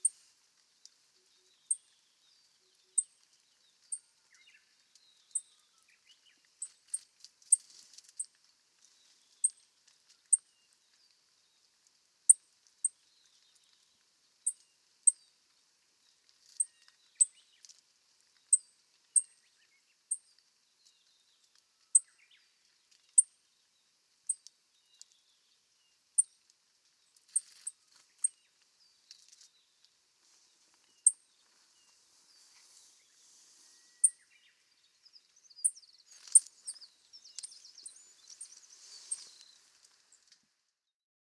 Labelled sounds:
Grey Bunting (Emberiza variabilis)
- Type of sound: call